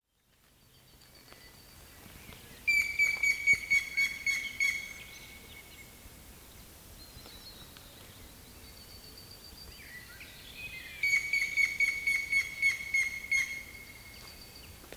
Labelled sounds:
Grey-headed Woodpecker (Picus canus)
- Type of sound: song
- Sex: male
- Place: Tortinkulma, Nousiainen, Southwest Finland, Finland
- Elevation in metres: 50
- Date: 2021-05-15 20:15